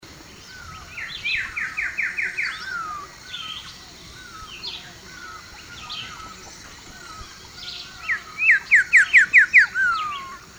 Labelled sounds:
Blue-grey Saltator (Saltator coerulescens)
- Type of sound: song
- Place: Reserva Extrativista Alto Juruá. Foz do Breu, Brazil
- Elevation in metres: 240
- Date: 1999-09-11 06:42
- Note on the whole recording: Terra firme forest edge